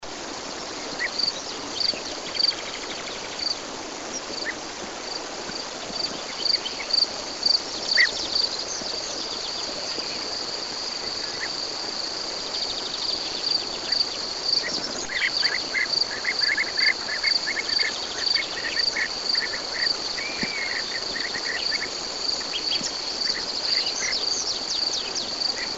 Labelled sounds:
European Bee-eater (Merops apiaster)
- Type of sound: flight call
- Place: Domaine du Rey, Lignairolles, France
- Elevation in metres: 225
- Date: 2008-05-15
- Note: A group of six birds overflying me